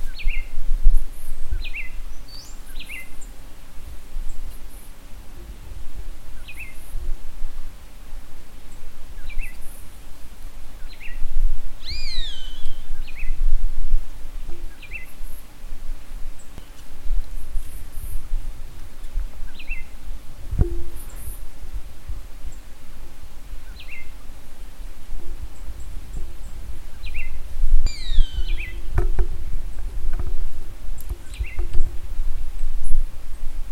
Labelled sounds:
Grey-breasted Wood Wren (Henicorhina leucophrys)
- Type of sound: song